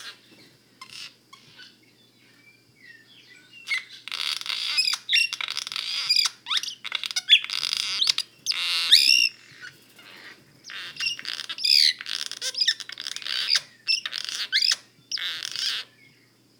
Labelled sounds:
American Cliff Swallow (Petrochelidon pyrrhonota)
- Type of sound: song